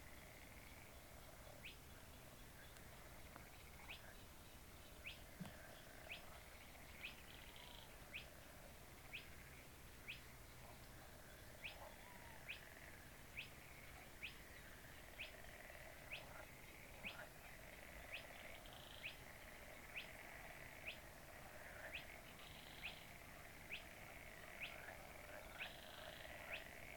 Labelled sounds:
Spotted Crake (Porzana porzana)
- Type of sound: song